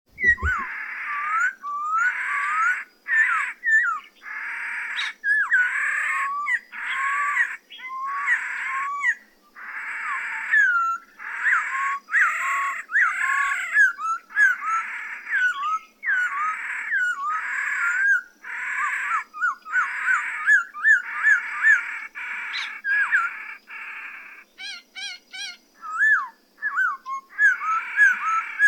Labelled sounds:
Chestnut-backed Laughingthrush (Pterorhinus nuchalis)
- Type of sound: call, song
- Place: Digboi Oilfields, Assam, India
- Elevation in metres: 180
- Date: 2017-02-06 08:00
- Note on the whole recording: Two birds calling for some 10 mins